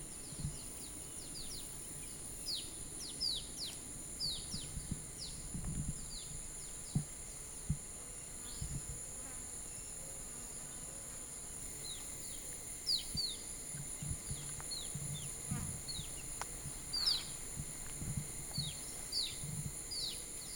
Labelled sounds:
Vanuatu White-eye (Zosterops flavifrons)
- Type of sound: call
- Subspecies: efatensis
- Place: Cook's Bay lower northern river plantation, Vanuatu
- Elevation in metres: 17
- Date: 2020-12-11 15:49